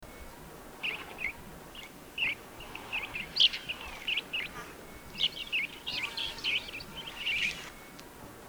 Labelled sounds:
Black-eared Sparrow-Lark (Eremopterix australis)
- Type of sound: call
- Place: R306 near Beaufort West, Western Cape, South Africa
- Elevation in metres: 850
- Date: 2015-10-12 11:00
- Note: calls from a flock of six birds flying by over very short karoo scrub mixed with open agricultural lands